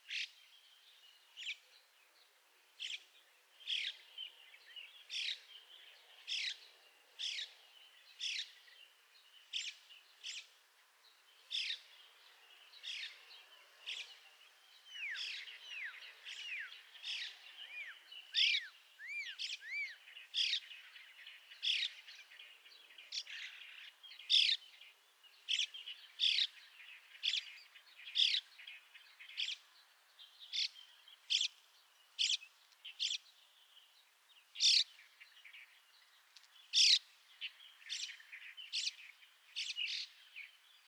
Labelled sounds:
White-cheeked Starling (Spodiopsar cineraceus)
- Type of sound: call